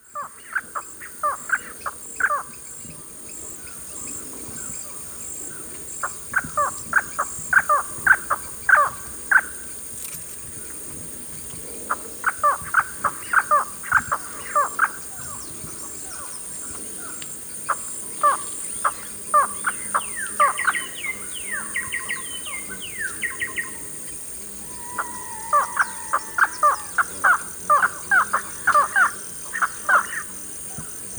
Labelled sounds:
Manu Antbird (Cercomacra manu)
- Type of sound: call, song
- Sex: male
- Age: adult
- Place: Canutama, Amazonas, Brazil
- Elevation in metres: 90
- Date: 2023-09-29 07:30